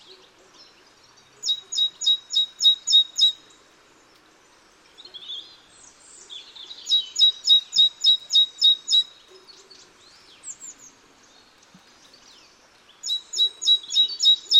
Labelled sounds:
Great Tit (Parus major)
- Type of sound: song